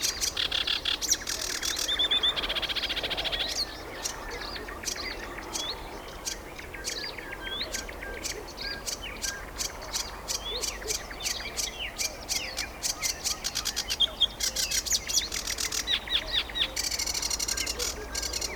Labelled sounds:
Sedge Warbler (Acrocephalus schoenobaenus)
- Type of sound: song